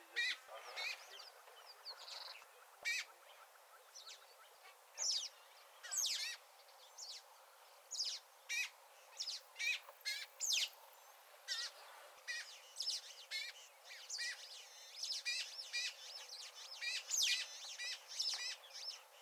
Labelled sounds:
Rufous-tailed Weaver (Histurgops ruficauda)
- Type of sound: call
- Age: nestling
- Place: Babati, Manyara Region, Tanzania
- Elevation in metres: 1000
- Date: 2018-06-13 15:30
- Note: Several birds near their nests